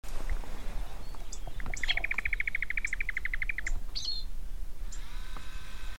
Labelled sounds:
Elegant Crescentchest (Melanopareia elegans)
- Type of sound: call
- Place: Corral Grande, Zona Reservada Laquipampa, Ferrenafe, Lambayeque, Peru
- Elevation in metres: 1900
- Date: 2006-02-21 10:38
- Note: rarely heard fast call series